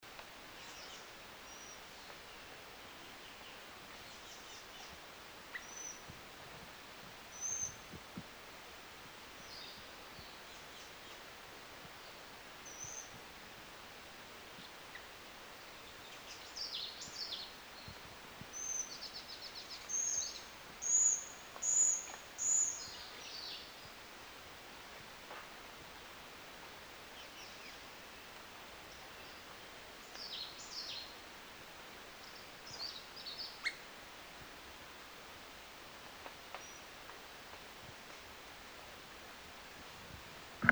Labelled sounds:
Yellow-olive Flatbill (Tolmomyias sulphurescens)
- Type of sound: song
- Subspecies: cinereiceps
- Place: Rio Bravo Research Area, Orange Walk Dist., Belize
- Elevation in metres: 100
- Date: 1994-02-18
- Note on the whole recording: Natural song from mixed flock